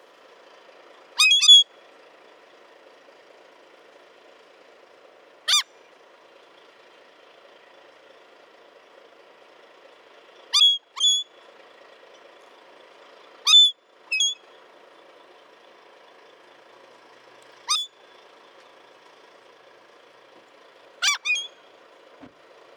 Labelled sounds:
Common Gull (Larus canus)